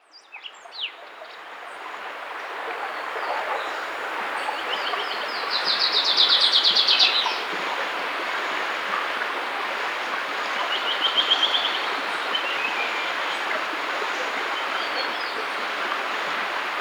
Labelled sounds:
Buff-rumped Warbler (Myiothlypis fulvicauda)
- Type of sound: song
- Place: Reserva Natural Cañon del Río Claro “ El Refugio”, Antioquia, Colombia
- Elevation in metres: 350
- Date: 2012-09-08 06:15
- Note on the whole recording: Borde de bosque..Reference:OHM100A_008